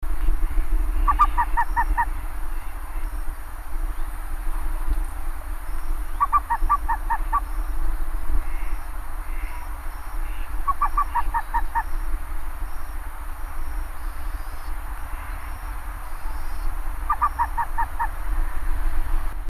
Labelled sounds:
Bare-faced Ibis (Phimosus infuscatus)
- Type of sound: call
- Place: Itacorubi, Florianópolis, Santa Catarina, Brazil
- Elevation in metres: 5
- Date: 2010-03-10 18:00